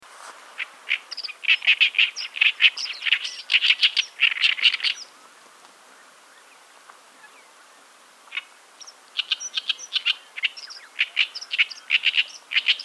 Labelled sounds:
Oriental Reed Warbler (Acrocephalus orientalis)
- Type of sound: song
- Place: Elsen Tasarkhai wetland, Tariat, Arkhangai, Mongolia
- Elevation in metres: 2100
- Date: 2017-06-02 05:08